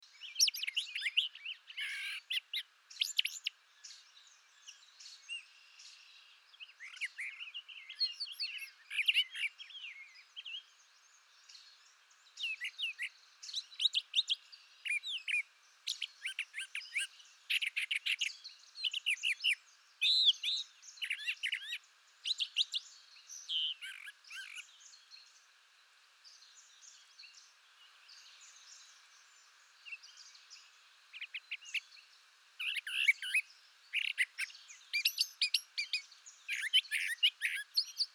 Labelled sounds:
Brown Thrasher (Toxostoma rufum)
- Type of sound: song
- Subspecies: longicauda
- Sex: male
- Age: adult
- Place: Tawas Point State Park (near East Tawas), Iosco County, Michigan, United States
- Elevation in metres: 180
- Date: 2023-05-19 09:17
- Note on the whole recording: singing from an exposed perch on top of a 15 m tree; could be the same as recorded earlier this morning